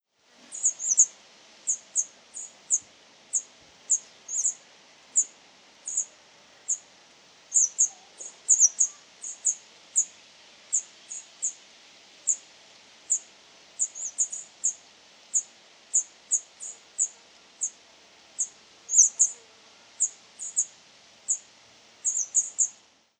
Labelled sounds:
Hawfinch (Coccothraustes coccothraustes)
- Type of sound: begging call
- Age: adult, juvenile
- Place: Umeå stad, Västerbottens län, Sweden
- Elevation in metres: 10
- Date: 2021-07-01 13:00